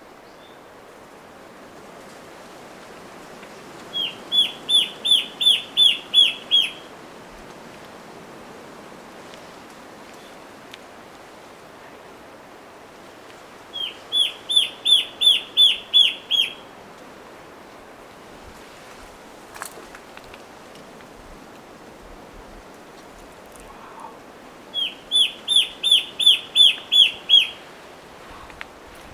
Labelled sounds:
Slender Antbird (Rhopornis ardesiacus)
- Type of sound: song